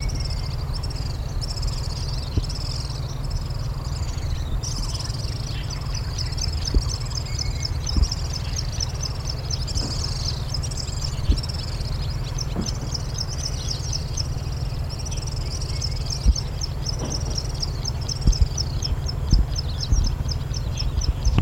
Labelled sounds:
House Swift (Apus nipalensis)
- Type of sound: flight call
- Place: 田寮洋, New Taipei City, Taiwan
- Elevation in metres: 10
- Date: 2023-03-05 08:53